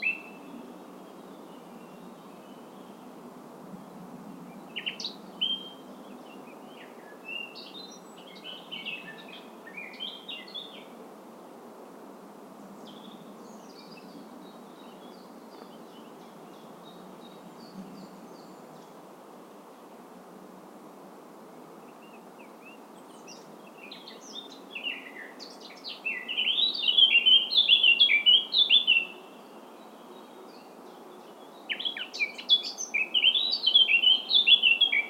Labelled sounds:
Eurasian Blackcap (Sylvia atricapilla)
- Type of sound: song